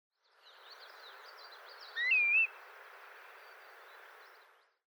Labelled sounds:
Grey Plover (Pluvialis squatarola)
- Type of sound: call
- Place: Petit Manan Point, Washington Co, Maine, United States
- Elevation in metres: 10
- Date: 2012-05-21 07:45
- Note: I saw Grey Plovers but I didn't see any calling